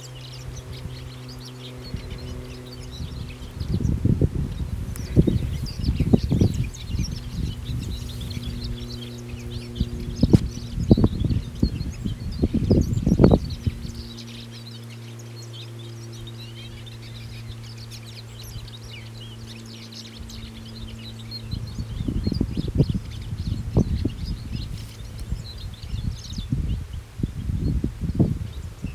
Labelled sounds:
Lawrence's Goldfinch (Spinus lawrencei)
- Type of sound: song